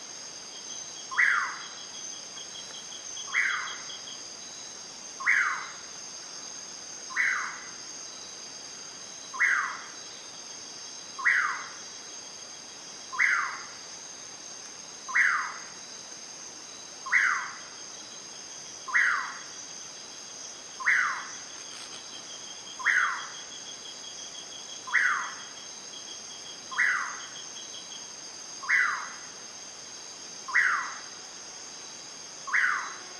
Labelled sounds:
Pauraque (Nyctidromus albicollis)
- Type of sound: song